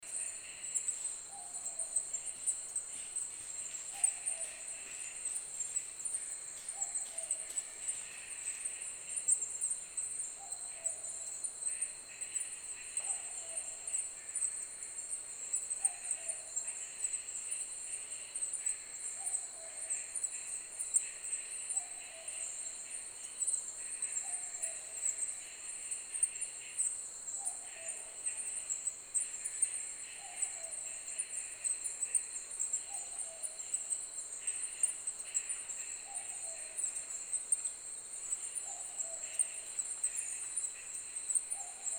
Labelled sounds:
Australian Boobook (Ninox boobook)
- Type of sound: call
- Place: Royal National Park, New South Wales, Australia
- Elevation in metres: 40
- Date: 2014-09-14 18:30
- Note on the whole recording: Taken from overnight recording, I was not present at the time. Recorded in a small patch of sub-tropical rainforest in the valley. Recording was amplified by 12db